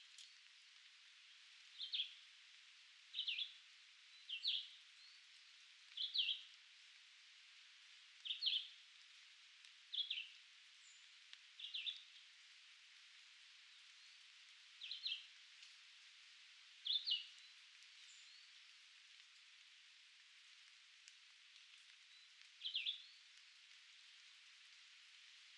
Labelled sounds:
Red-eyed Vireo (Vireo olivaceus)
- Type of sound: song